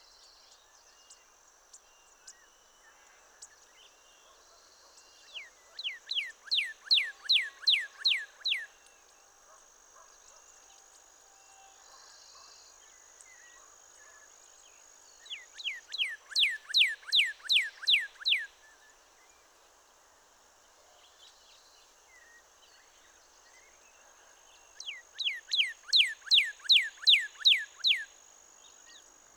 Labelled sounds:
Northern Cardinal (Cardinalis cardinalis)
- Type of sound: song